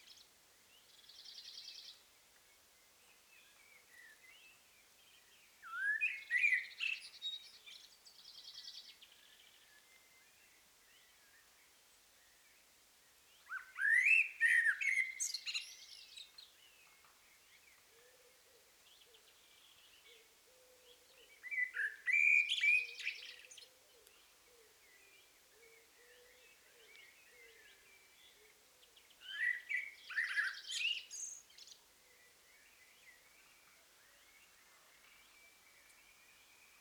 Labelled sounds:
Common Blackbird (Turdus merula)
- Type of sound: song